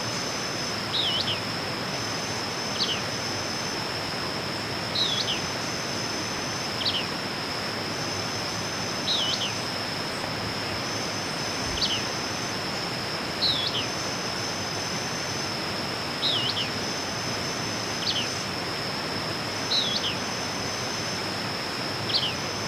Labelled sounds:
Greenish Elaenia (Myiopagis viridicata)
- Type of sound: dawn song